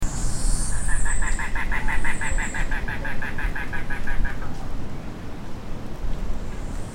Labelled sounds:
Mangrove Cuckoo (Coccyzus minor)
- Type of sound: call
- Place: Humacao Nature Reserve, Puerto Rico
- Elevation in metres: 0
- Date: 2014-03-07 10:39
- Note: Short excerpt of long call, given from trees lining the main wetland. Habitat is forested freshwater wetland adjacent to ocean coastline